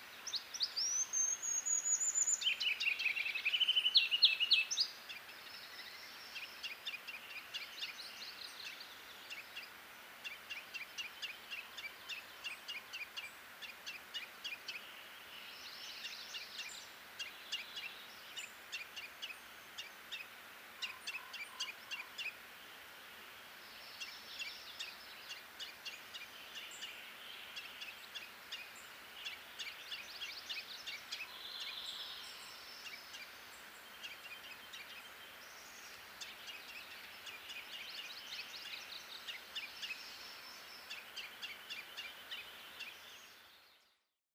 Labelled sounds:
Ruby-crowned Kinglet (Corthylio calendula)